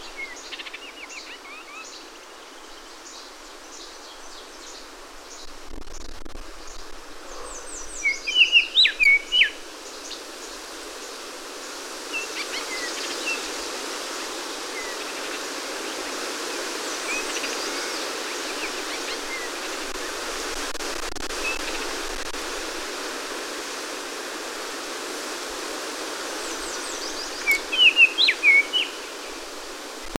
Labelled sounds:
Baltimore Oriole (Icterus galbula)
- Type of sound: jumbled song and calls